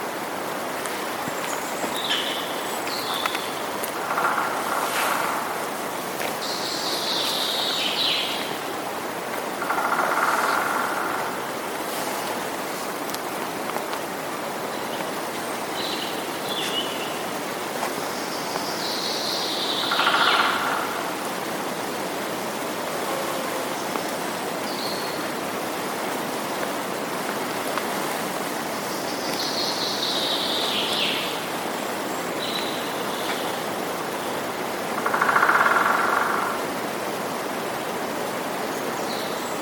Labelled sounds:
White-backed Woodpecker (Dendrocopos leucotos)